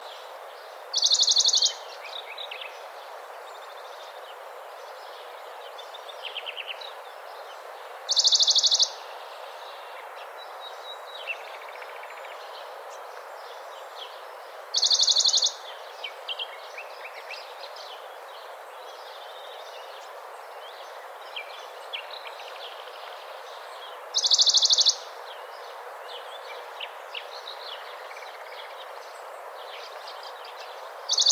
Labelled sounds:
Western Bonelli's Warbler (Phylloscopus bonelli)
- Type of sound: song
- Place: Leuk, Leuk, Valais, Switzerland
- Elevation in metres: 550
- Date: 2017-06-03 06:00
- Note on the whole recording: same ind. as XC373836